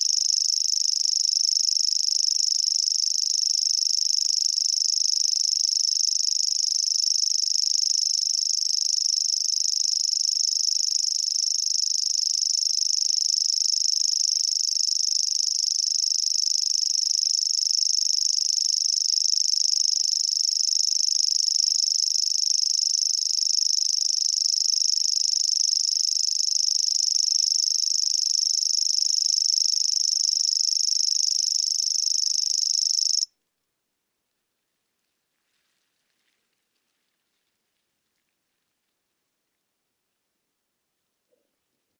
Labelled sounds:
Common Grasshopper Warbler (Locustella naevia)
- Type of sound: song